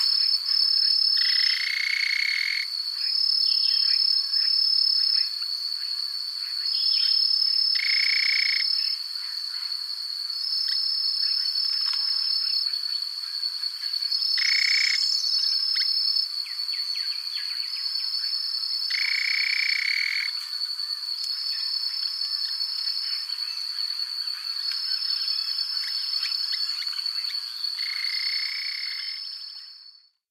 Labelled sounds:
Yellow Tyrannulet (Capsiempis flaveola)
- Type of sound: call
- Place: Reserva Ecológica de Guapi Açu (REGUA), RJ, Brazil
- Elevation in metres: 30
- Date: 2015-11-22 07:30